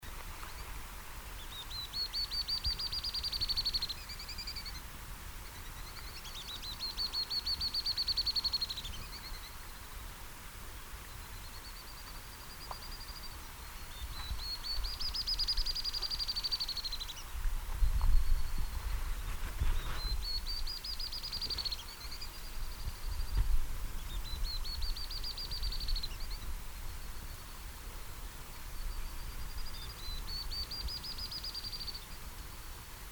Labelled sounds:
Itatiaia Spinetail (Asthenes moreirae)
- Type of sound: song
- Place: Puente antes del Puesto de Avanzada (Agulhas negras), Planalto, PN Itatiaia, Rio de Janeiro, Brazil
- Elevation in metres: 2305
- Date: 2004-02-20